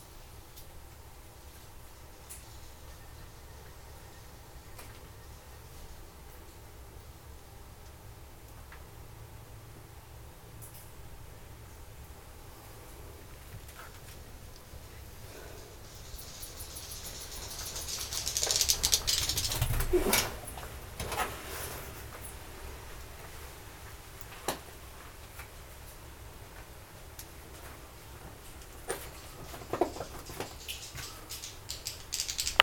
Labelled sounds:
Ameline Swiftlet (Aerodramus amelis)
- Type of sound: masl approx echo location